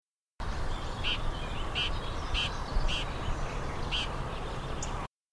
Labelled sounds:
Red-backed Shrike (Lanius collurio)
- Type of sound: alarm call
- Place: Germany Salmünster, Hessen, Germany
- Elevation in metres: 230
- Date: 2011-06-05 6:15